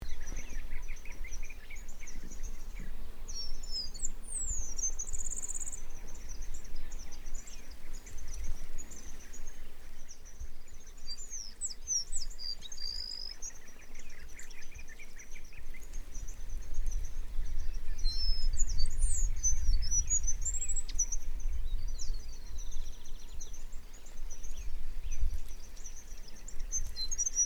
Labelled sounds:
Oriole Finch (Linurgus olivaceus)
- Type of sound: song
- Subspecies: olivaceus
- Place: Moka-Biao Trail, Bioko Sur, Equatorial Guinea
- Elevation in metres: 1600
- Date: 2014-12-23 10:30
- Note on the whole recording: Bird was singing in scrubby alpine habitat near the summit of Pico Biao. Recorded from approximately five meters